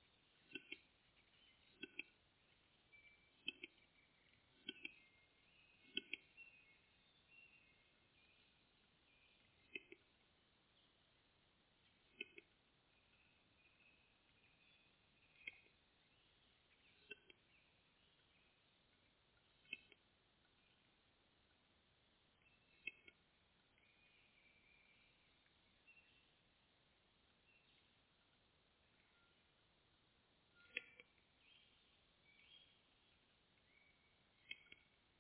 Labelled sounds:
Western Capercaillie (Tetrao urogallus)
- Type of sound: song